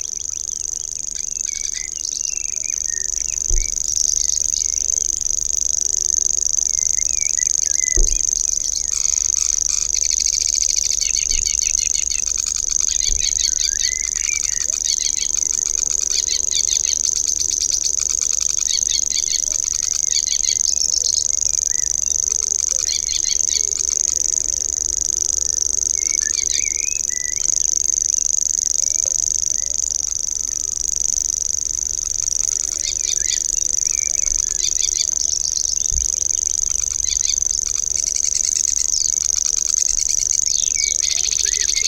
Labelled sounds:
Sedge Warbler (Acrocephalus schoenobaenus)
- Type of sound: song